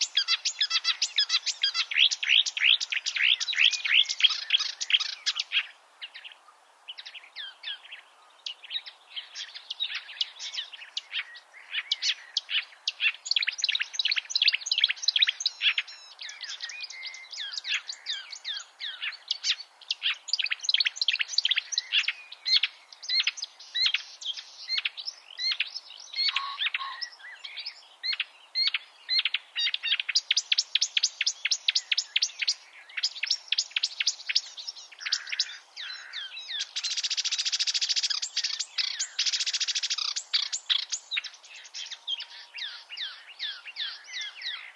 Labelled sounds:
Marsh Warbler (Acrocephalus palustris)
- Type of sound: song